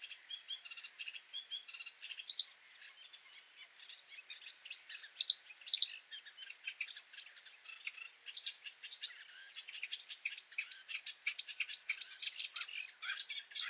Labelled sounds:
Common Reed Bunting (Emberiza schoeniclus)
- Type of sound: song
- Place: Bernissart, Hainaut, Wallonie, Belgium
- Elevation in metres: 20
- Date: 2019-05-07 08:00